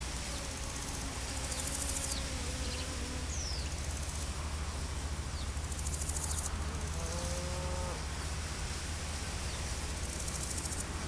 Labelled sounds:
Chrysochraon dispar
- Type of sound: calling song
- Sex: male
- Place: Pochinok-Bybyt', Komsomol'skiy Rayon, Chuvashia Republic, Russian Federation
- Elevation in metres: 130
- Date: 2023-06-17 10:30